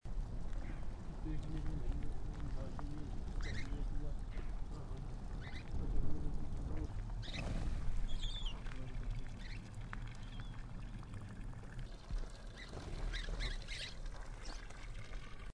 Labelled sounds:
African Crimson-winged Finch (Rhodopechys alienus)
- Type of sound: call
- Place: Oukaimeden, Al Haouz, Marrakech-Safi, Morocco
- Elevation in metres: 2600
- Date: 2016-04-24 19:00
- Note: Compilation of multiple recordings